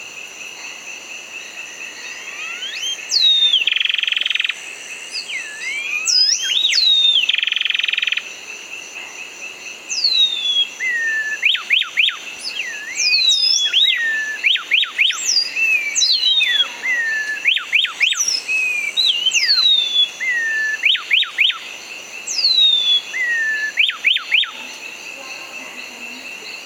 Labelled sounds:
Coraya Wren (Pheugopedius coraya)
- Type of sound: song
- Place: Brownsweg, Brokopondo, Suriname
- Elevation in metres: 480
- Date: 2019-02-24 00:00